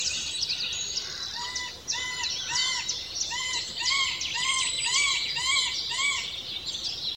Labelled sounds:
Middle Spotted Woodpecker (Dendrocoptes medius)
- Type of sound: song
- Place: Klokočevik, Općina Garčin, Brodsko-posavska županija, Croatia
- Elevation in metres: 160
- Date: 2021-04-30 08:30